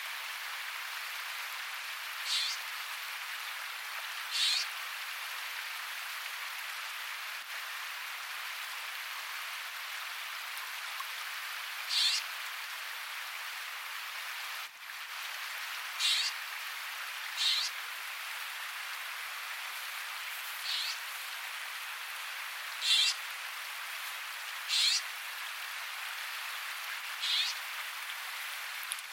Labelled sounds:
Woodhouse's Scrub Jay (Aphelocoma woodhouseii)
- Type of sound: call